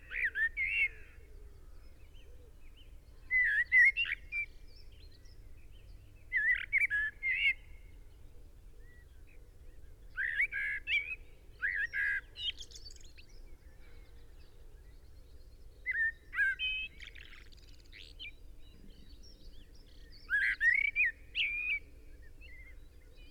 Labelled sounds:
Common Blackbird (Turdus merula)
- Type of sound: song